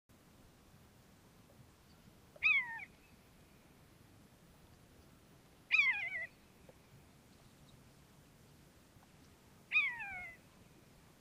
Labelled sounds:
Common Buzzard (Buteo buteo)
- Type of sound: call
- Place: Oder-Spree (near Tauche), Brandenburg, Germany
- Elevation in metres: 60
- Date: 2019-10-20 07:08